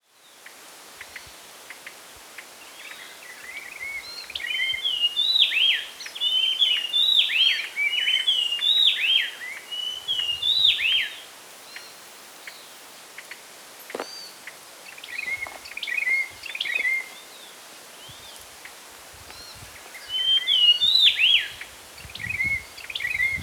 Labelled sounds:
White-bellied Wren (Uropsila leucogastra)
- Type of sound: call, song
- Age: adult
- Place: ~4 km SSW Santa Elena, Santa Elena Municipality, Yucatán, Mexico
- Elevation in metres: 60
- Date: 2023-06-25 11:15
- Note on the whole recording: Recorded with the Merlin App in low-stature transitional dry forest, 4 km SSW of Santa Elena, Yucatan. Vocalizations were a bit jumbled up with the Pheugopedius maculipectus vocalizations